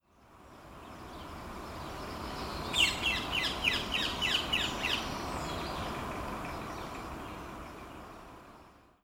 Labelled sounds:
Rose-ringed Parakeet (Psittacula krameri)
- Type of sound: call
- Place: Jardins de Nova Sintra, Porto, Portugal
- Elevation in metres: 90
- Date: 2018-06-13 09:30